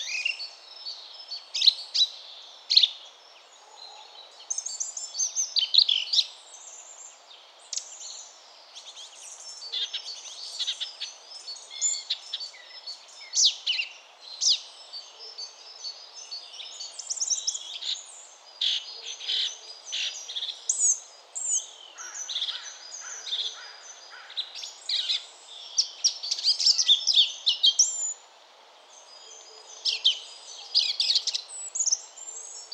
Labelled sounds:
Song Thrush (Turdus philomelos)
- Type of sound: song